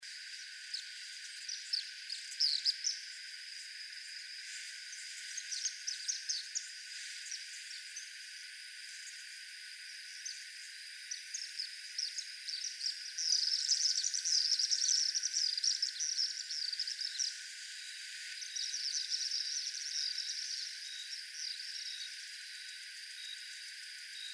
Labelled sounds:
Grey-rumped Swift (Chaetura cinereiventris)
- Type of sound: flight call
- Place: Pava Negra Nature Reserve - Florencia, Caquetá., Colombia
- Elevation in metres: 1400
- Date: 2021-10-30 09:00